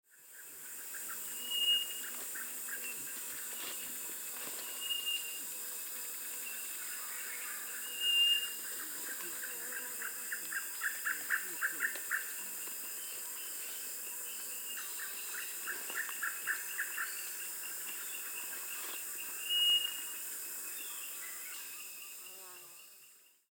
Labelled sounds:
Pale-breasted Illadopsis (Illadopsis rufipennis)
- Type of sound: song
- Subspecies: extrema
- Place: Atewa Range, Ghana
- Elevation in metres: 800
- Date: 2017-11-12 11:05